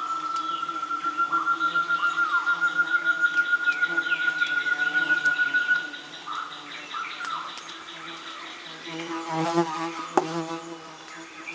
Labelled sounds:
Cryptic Antthrush (Chamaeza meruloides)
- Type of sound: song